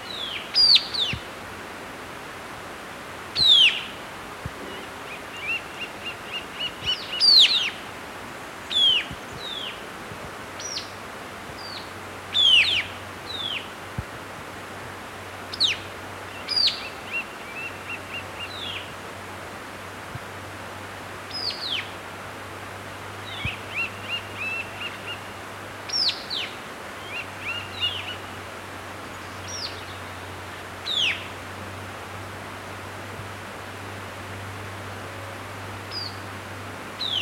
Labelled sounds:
White-capped Tanager (Sericossypha albocristata)
- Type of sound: call